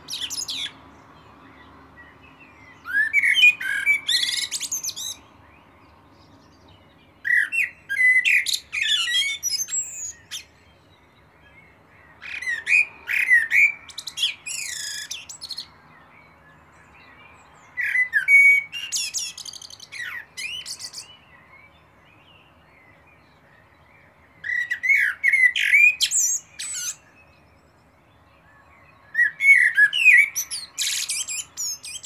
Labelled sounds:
Common Blackbird (Turdus merula)
- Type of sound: song